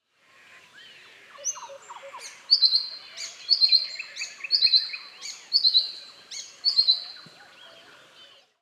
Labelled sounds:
White-throated Honeyeater (Melithreptus albogularis)
- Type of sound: song
- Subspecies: albogularis
- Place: Mango Lagoon, Oyala-Thumotang NP, Queensland, Australia
- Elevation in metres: 80
- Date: 2018-08-30 07:00